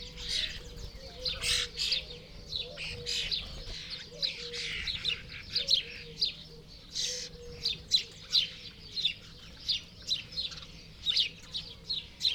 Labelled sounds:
Common Starling (Sturnus vulgaris)
- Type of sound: call, flight call, wing beats
- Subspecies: vulgaris
- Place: Ryedale District (near Helperthorpe), North Yorkshire, England, United Kingdom
- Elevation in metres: 80
- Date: 2019-06-03 05:40